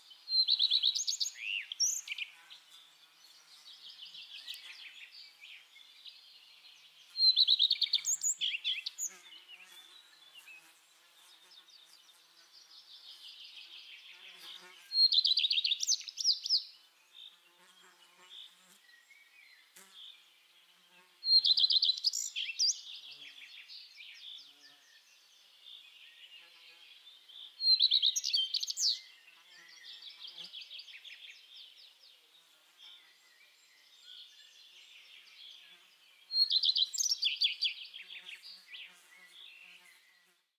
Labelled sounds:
Common Redstart (Phoenicurus phoenicurus)
- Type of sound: song